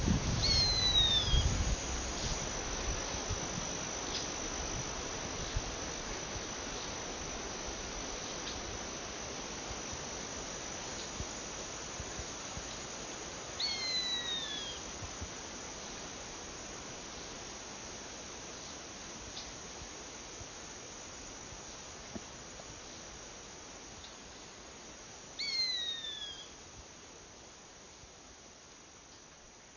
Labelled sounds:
Short-tailed Hawk (Buteo brachyurus)
- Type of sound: alarm call
- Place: Lajeado Alto, Parque Nacional da Serra do Itajaí, Guabiruba/Blumenau, Santa Catarina, Brazil
- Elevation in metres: 750
- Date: 2013-03-01 14:53